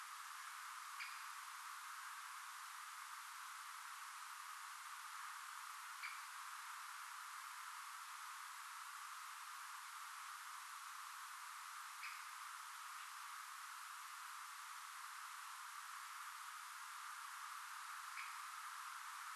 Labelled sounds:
Great Spotted Woodpecker (Dendrocopos major)
- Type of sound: call
- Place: Stadtwald Augsburg, WEST OF LANGES GERÄUMT, Germany
- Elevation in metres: 500
- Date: 2015-08-12 06:30